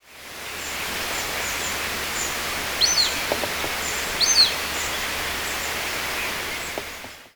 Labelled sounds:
Western Marsh Harrier (Circus aeruginosus)
- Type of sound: flight call
- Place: Marjal dels Moros (Sagunt), Valencia, Comunidad Valenciana, Spain
- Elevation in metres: 0
- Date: 2020-06-26 12:48
- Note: Entorno compuesto por laguna con vegetación palustre y Tamarix